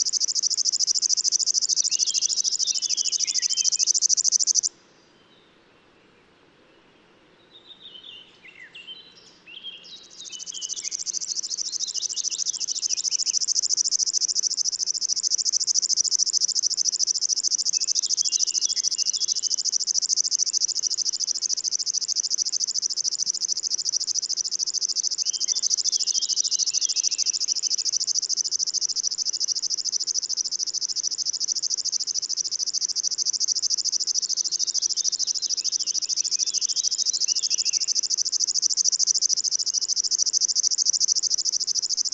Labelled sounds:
River Warbler (Locustella fluviatilis)
- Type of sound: song